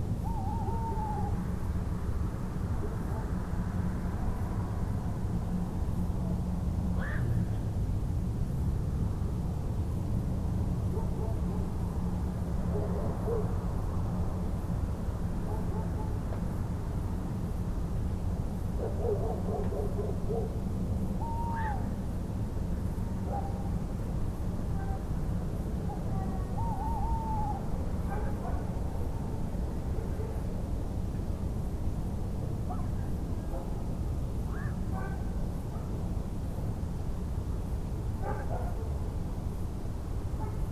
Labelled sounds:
Black-crowned Night Heron (Nycticorax nycticorax)
- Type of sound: nocturnal flight call